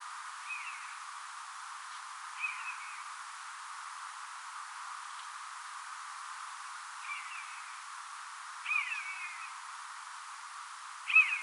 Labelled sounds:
Eurasian Jay (Garrulus glandarius)
- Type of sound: call
- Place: Siebentischwald, Augsburg, Bavarian Swabia, Bavaria, Germany
- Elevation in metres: 500
- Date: 2014-10-18 14:00
- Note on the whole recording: --'Buzzard call' of Garrulus glandarius > notic "bird not seen"! -- in a "river-side--aerea" in mixed forest -- sound was trapped